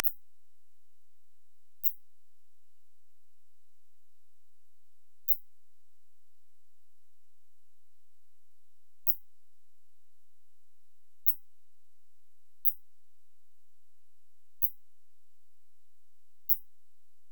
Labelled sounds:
Mediterranean Katydid (Phaneroptera nana)
- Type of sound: ? calling song
- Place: Baden-Württemberg, Heidelberg, 28 vii 2018, coll. Martina Heller, location:, Germany
- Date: 2019-08-07 20:17